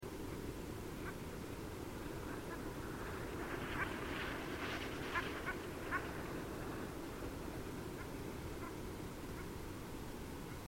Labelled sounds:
Long-tailed Duck (Clangula hyemalis)
- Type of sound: nocturnal flight call
- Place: United States Caroline New York Nocturnal Flight Call Recording Station, United States
- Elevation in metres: 450
- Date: 2012-04-05